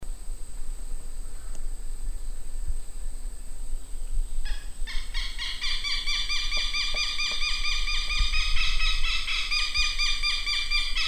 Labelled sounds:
Southern Lapwing (Vanellus chilensis)
- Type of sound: Song
- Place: Colombia, Valle del Cauca, Municipio de Andalucía, Corregimiento Campo Alegre, Finca Charco de Oro, Humedal La Bolsa
- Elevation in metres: 1000
- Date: 2010-03-13 08:00